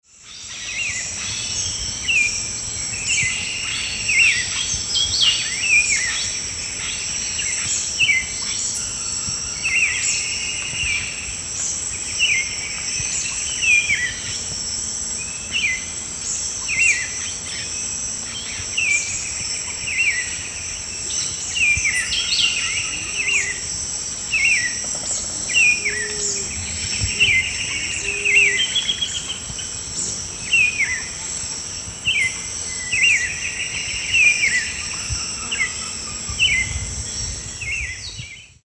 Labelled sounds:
Buff-throated Saltator (Saltator maximus)
- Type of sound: song
- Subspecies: maximus
- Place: Esmeraldas: Humedal de Yalare, Ecuador
- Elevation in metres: 20
- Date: 2002-02-16